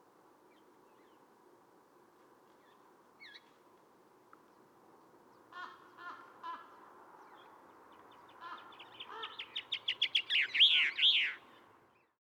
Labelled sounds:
Tenerife Blue Chaffinch (Fringilla teydea)